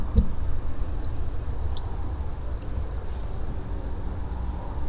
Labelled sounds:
Bay-capped Wren-Spinetail (Spartonoica maluroides)
- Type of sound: call
- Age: adult
- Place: Colón, Departamento Colón, Entre Ríos, Argentina
- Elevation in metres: 0
- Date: 2020-06-13 16:00